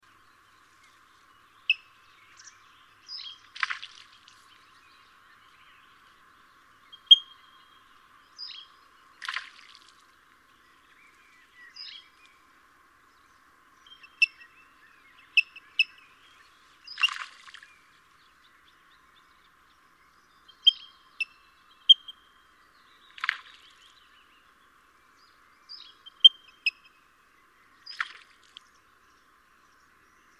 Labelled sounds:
Little Grebe (Tachybaptus ruficollis)
- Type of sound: alarm call
- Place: Krogstorpsdammen, Mölltorp, Västergötland, Sweden
- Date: 2007-05-27